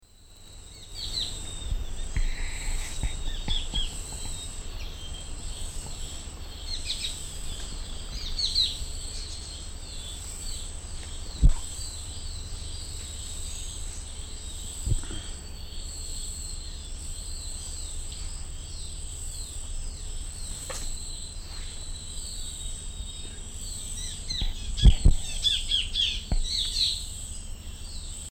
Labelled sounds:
Dusky White-eye (Zosterops finschii)
- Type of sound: call
- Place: near Point Mgeremdiu, Rock Islands, Palau
- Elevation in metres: 10